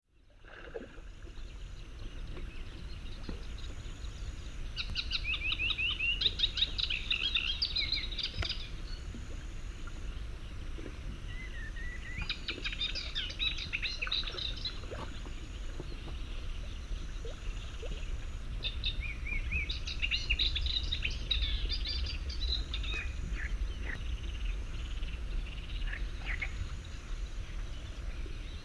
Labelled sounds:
Moustached Warbler (Acrocephalus melanopogon)
- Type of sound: song
- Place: Göksü delta, Turkey
- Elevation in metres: 0
- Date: 2007-05-21 05:30